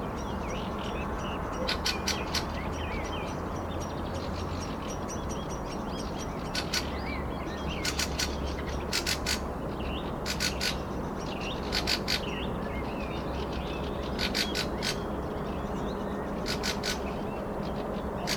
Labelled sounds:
Fieldfare (Turdus pilaris)